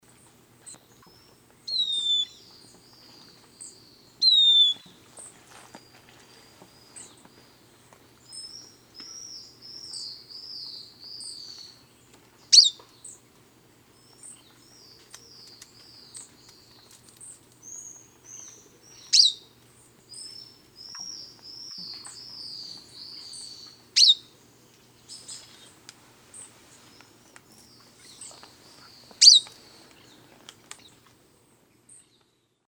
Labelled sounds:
Unicolored Antwren (Myrmotherula unicolor)
- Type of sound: call, song
- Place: Ubatuba, SP. Folha Seca, Brazil
- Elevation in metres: 30
- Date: 2002-07-30 07:40
- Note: Humid lowland forest. Two songs (bird not seen vocalizing), followed by calls of female. This is Call A in our DVD-ROM 'Birds of Brazil'